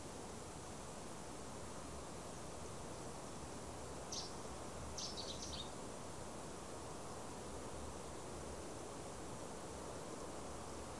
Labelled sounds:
Cetti's Warbler (Cettia cetti)
- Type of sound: song